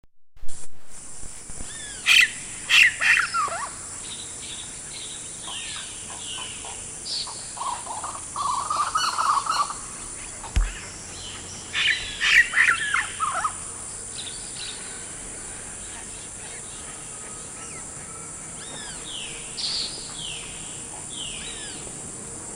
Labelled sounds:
Yellow-rumped Cacique (Cacicus cela)
- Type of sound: song
- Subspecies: cela
- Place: Yarina Lodge, Rio Napo, Orellana, Ecuador
- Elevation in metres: 320
- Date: 2017-01-16 09:00
- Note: Calling from exposed perch in small lagoon. Greater Anis come in 5 seconds into recording then caciques sing again